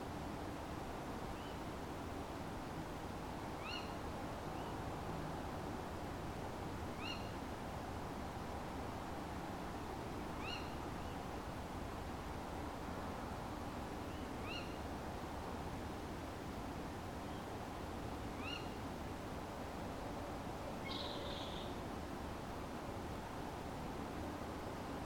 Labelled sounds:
Tawny Owl (Strix aluco)
- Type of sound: call